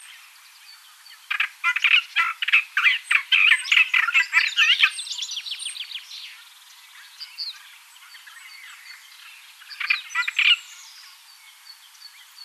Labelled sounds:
Olive-tree Warbler (Hippolais olivetorum)
- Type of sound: song
- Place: Lesbos Prefecture, North Aegean, Egeo, Greece
- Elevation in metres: 20
- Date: 2014-04-26 07:30